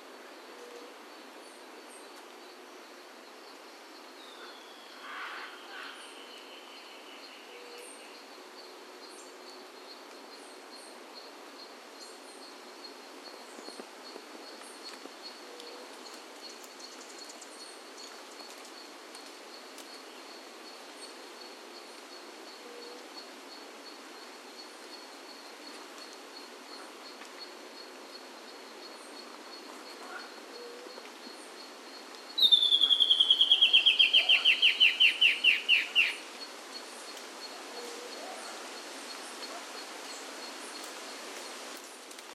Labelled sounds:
White-bellied Antbird (Myrmeciza longipes)
- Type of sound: song